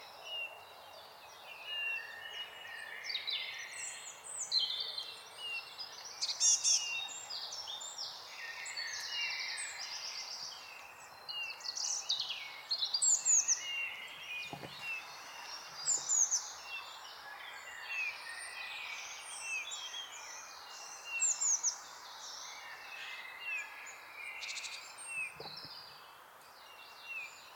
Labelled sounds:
Eurasian Bullfinch (Pyrrhula pyrrhula)
- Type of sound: call
- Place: Kapellen, Antwerpen, Vlaanderen, Belgium
- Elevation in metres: 30
- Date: 2020-04-14 00:00